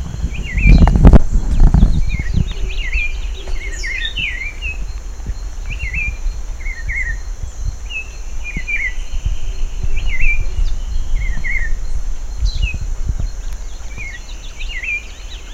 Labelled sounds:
Buff-throated Saltator (Saltator maximus)